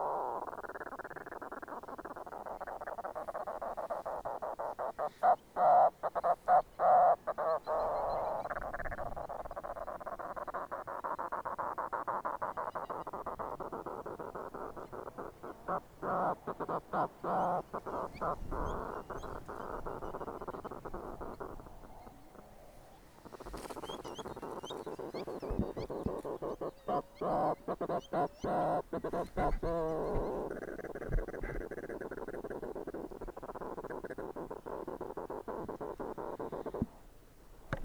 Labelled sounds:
Slender-billed Prion (Pachyptila belcheri)
- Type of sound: song